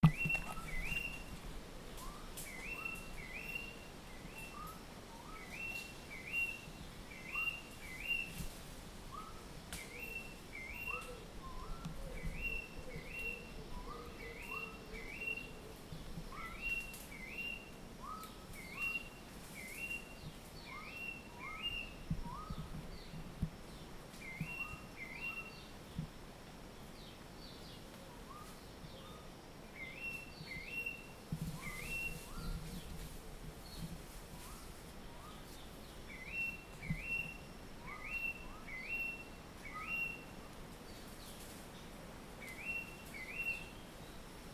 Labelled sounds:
Long-tailed Triller (Lalage leucopyga)
- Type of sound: call
- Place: Nusemetu conservation area, Vanuatu
- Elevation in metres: 240
- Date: 2020-09-12 08:30